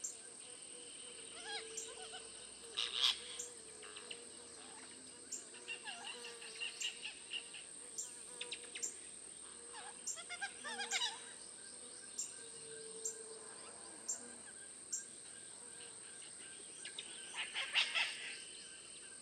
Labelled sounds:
White-fronted Amazon (Amazona albifrons)
- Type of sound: call